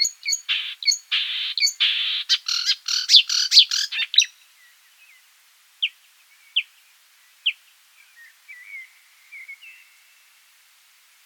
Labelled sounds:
Marsh Warbler (Acrocephalus palustris)
- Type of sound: song